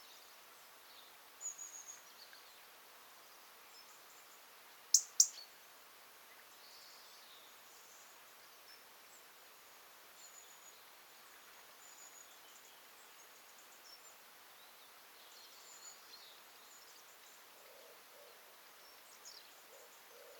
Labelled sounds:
European Robin (Erithacus rubecula)
- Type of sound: call